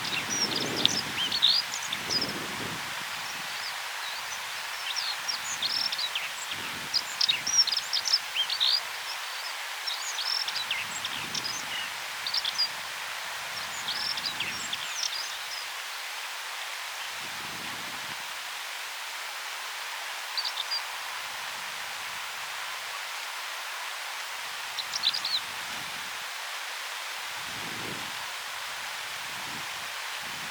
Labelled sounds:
Dunnock (Prunella modularis)